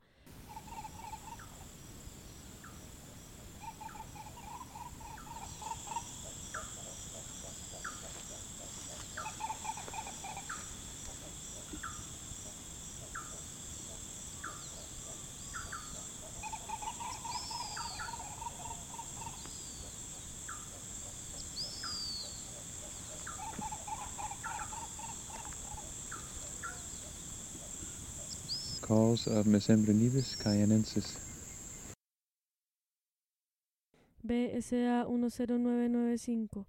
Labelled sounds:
Green Ibis (Mesembrinibis cayennensis)